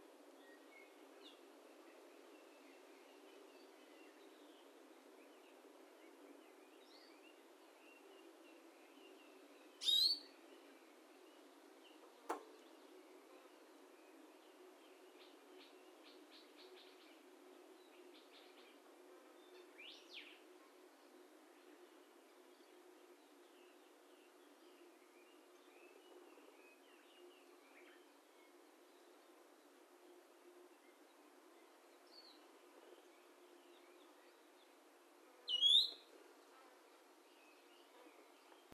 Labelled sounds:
Iiwi (Drepanis coccinea)
- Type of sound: call